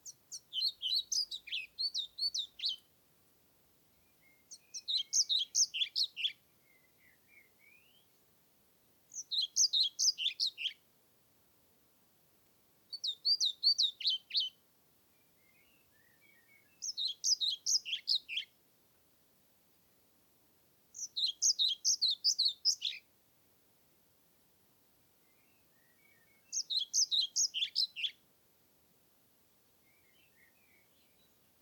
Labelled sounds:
European Pied Flycatcher (Ficedula hypoleuca)
- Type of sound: song